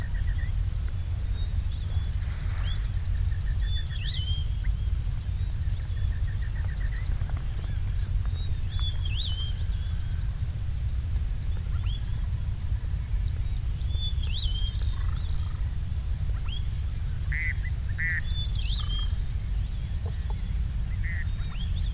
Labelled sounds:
Least Nighthawk (Chordeiles pusillus)
- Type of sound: song
- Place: Cametá, Para, Brazil
- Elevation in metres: 10
- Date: 2013-10-03 05:30
- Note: campina enclave